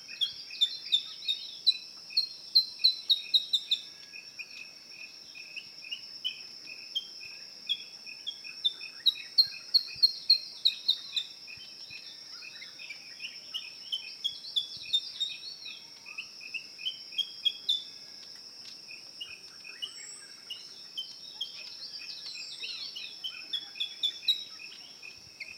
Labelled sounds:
Olive Sunbird (Cyanomitra olivacea)